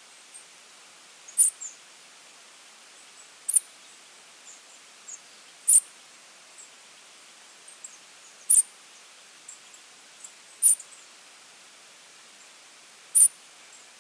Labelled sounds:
Scarlet-bellied Mountain Tanager (Anisognathus igniventris)